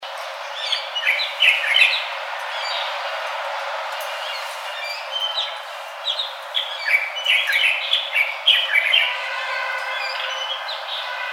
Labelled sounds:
Light-vented Bulbul (Pycnonotus sinensis)
- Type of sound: call
- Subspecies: sinensis
- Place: 长乐市区, Fuzhou Shi, Fujian Sheng, China
- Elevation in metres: 50
- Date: 2016-04-22 07:00